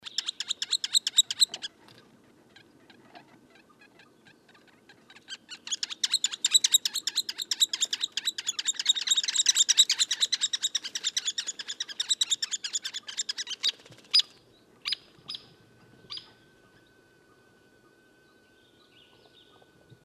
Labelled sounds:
Hairy Woodpecker (Leuconotopicus villosus)
- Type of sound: call
- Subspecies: leucothorectis
- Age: adult
- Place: Snake Creek, Great Basin N.P., Nevada, United States
- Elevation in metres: 2000
- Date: 2018-06-09 06:46
- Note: interactions between two birds, then a third arrived and there were more interactions and a chase, with the chink calls by the pursuing bird; subspecies here based on Linsdale (but some would combine this with orius)